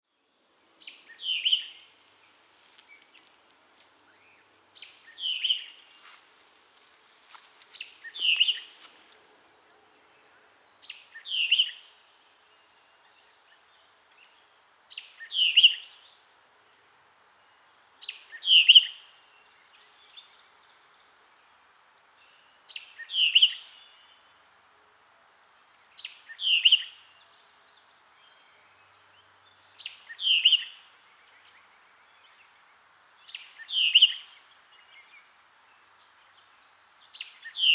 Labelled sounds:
White-eyed Vireo (Vireo griseus)
- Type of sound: song
- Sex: male
- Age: adult
- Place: Harding Township (near Morristown), Morris County, New Jersey, United States
- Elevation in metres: 180
- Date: 2021-05-09 11:20
- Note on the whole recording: Two separate songs are on the recording separated by brief silence. The recording was made with an iPhone 11. It was processed in Logic Pro 10.6.2 using FabFilter Pro-Q 3 as a high pass filter, and Izotope's RX8 to reduce other extraneous noise. Photos were taken. As far as I know, only the males sing on the breeding ground. As with this species, the bird sand continuously non-stop for the entire period I was present